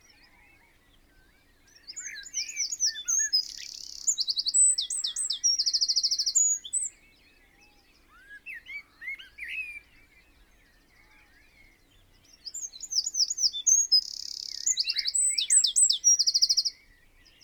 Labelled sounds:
Eurasian Wren (Troglodytes troglodytes)
- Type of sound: song
- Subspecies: troglodytes
- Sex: male
- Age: adult
- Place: Ryedale District (near Helperthorpe), North Yorkshire, England, United Kingdom
- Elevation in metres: 80
- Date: 2020-04-26 04:53
- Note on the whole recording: Wren song ... dpa 4060s to Zoom H5 ... not filtered ... background noise ... taken from extended recording ... mics clipped to twigs